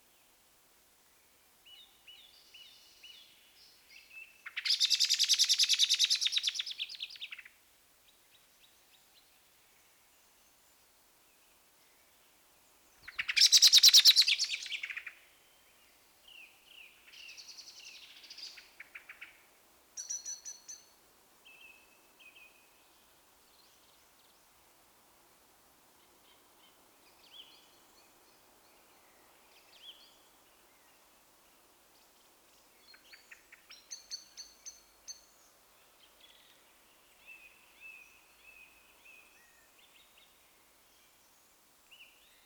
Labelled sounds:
Common Blackbird (Turdus merula)